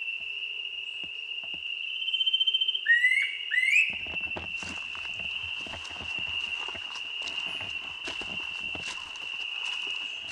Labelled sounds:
Santa Marta Antpitta (Grallaria bangsi)
- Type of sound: song